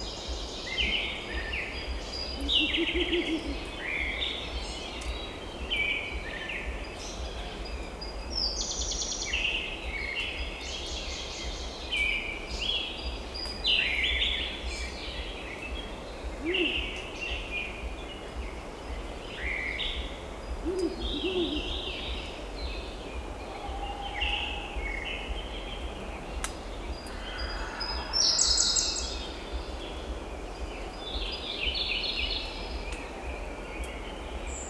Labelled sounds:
Ural Owl (Strix uralensis)